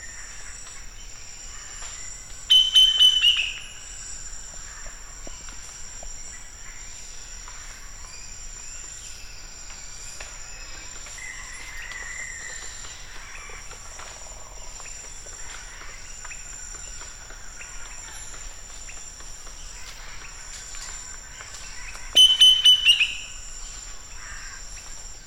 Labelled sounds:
Cinnamon Woodpecker (Celeus loricatus)
- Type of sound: song
- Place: Darien Cana, Panama
- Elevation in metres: 600
- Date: 1995-04-15
- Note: ID certainty 100%. (Archiv. tape 28 side A track 33 seq. A)